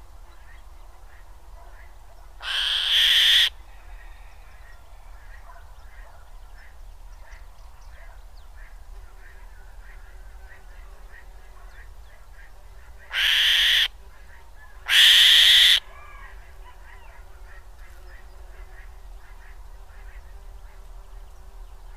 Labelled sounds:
Black-winged Kite (Elanus caeruleus)